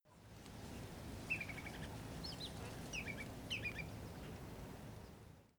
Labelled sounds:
Common Redshank (Tringa totanus)
- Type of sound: call
- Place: Gmina Rydzyna (near Dąbcze), leszczyński, Wielkopolskie, Poland
- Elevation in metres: 90
- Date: 2020-08-14 17:35
- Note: Small water artificial reservoir (ca. 40 ha). Recorder: Zoom H1N